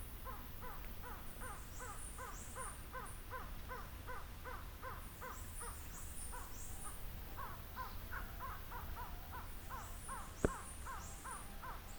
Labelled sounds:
Slaty-tailed Trogon (Trogon massena)
- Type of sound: song